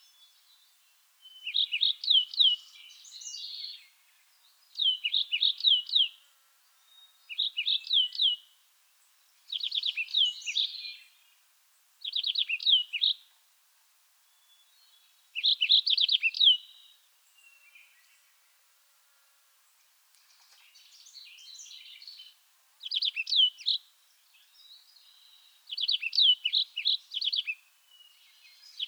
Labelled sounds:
Olive Warbler (Peucedramus taeniatus)
- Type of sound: dawn song